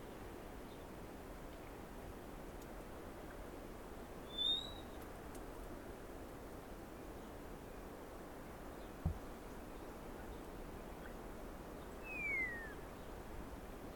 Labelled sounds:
Common Starling (Sturnus vulgaris)